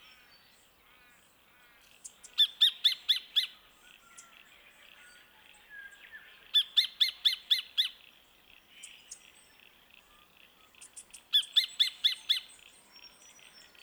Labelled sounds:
Sacred Kingfisher (Todiramphus sanctus)
- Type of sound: song